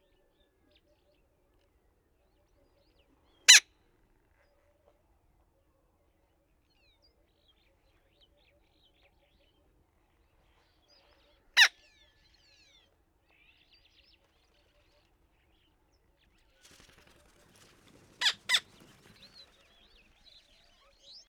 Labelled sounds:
Stresemann's Bushcrow (Zavattariornis stresemanni)
- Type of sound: call